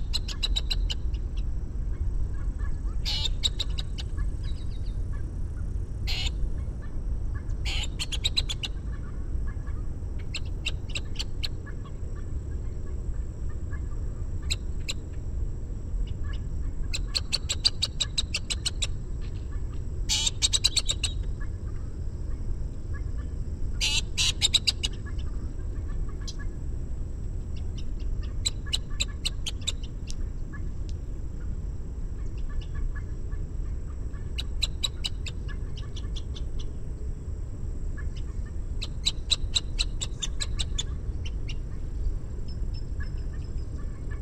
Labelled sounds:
Northern Jacana (Jacana spinosa)
- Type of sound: call